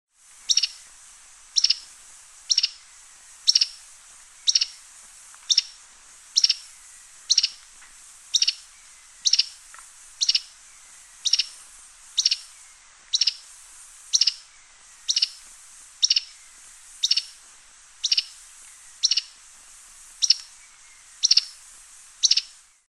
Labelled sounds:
White-throated Tyrannulet (Mecocerculus leucophrys)
- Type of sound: dawn song
- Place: Guaramacal NP, Trujillo, Venezuela
- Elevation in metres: 1600
- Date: 1997-12-30 06:30
- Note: ID certainty 100%. (Archiv. tape 64 side A track 4 seq. A)